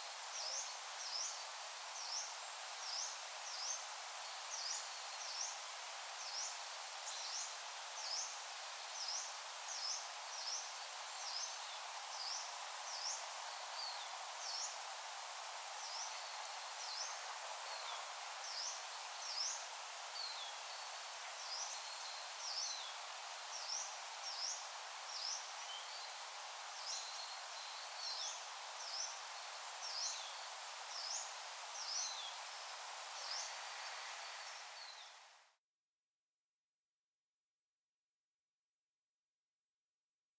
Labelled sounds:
Yellow-browed Warbler (Phylloscopus inornatus)
- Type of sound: call